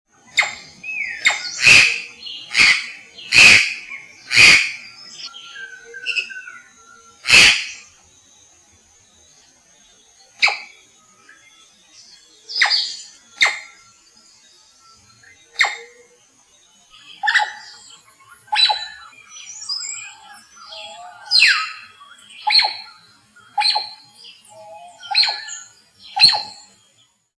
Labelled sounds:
White-throated Magpie-Jay (Calocitta formosa)
- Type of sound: call
- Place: Santa Rosa National Park, Costa Rica
- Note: many different types of call